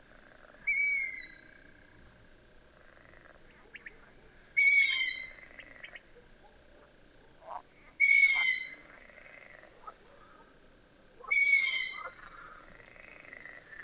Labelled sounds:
Long-eared Owl (Asio otus)
- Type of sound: begging call